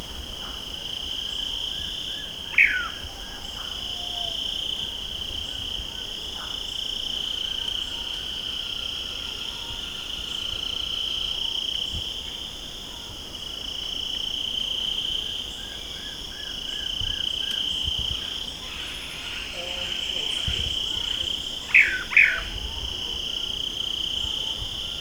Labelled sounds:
Yungas Manakin (Chiroxiphia boliviana)
- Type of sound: call, song
- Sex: male
- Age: adult
- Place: Plataforma, San Martin, Peru
- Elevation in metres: 1600
- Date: 2022-11-09 07:00